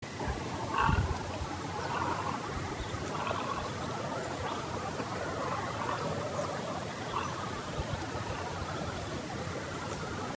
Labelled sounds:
Great Egret (Ardea alba)
- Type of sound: flight call
- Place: 07001 Arroio Santa Bárbara - Pelotas, Rio Grande do Sul, Brazil
- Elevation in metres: 0
- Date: 2006-11-07 08:02